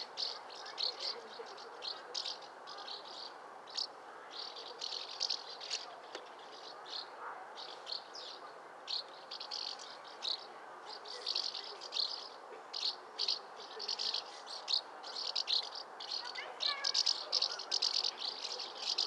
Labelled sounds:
Common House Martin (Delichon urbicum)
- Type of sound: flight call